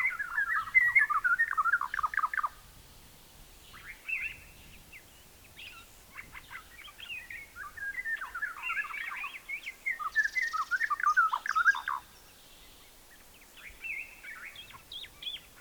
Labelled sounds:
Rockrunner (Achaetops pycnopygius)
- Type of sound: song